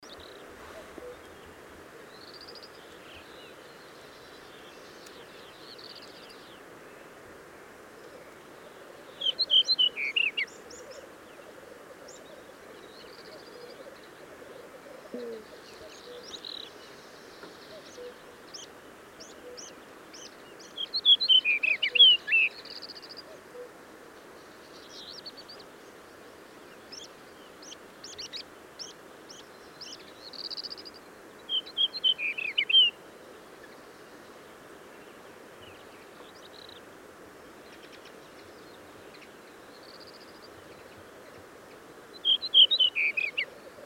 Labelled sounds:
Common Rock Thrush (Monticola saxatilis)
- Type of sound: song
- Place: Sentiers de randonnée col de la Colombière (near Le Reposoir), Haute-Savoie, Auvergne-Rhône-Alpes, France
- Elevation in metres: 1600
- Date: 2021-05-28 09:00